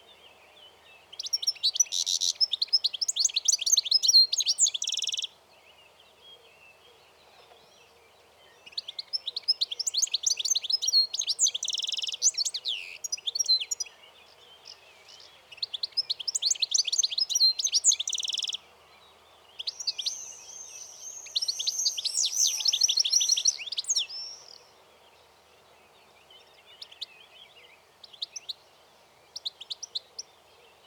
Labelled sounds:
European Goldfinch (Carduelis carduelis)
- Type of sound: song